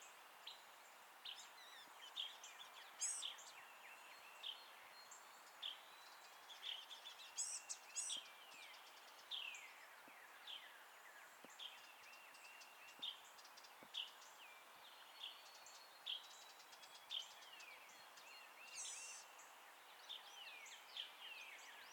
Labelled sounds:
Blue-grey Gnatcatcher (Polioptila caerulea)